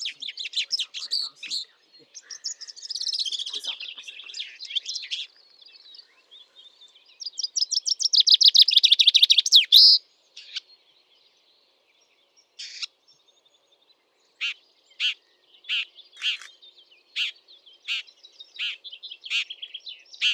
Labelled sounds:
Red-backed Shrike (Lanius collurio)
- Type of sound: song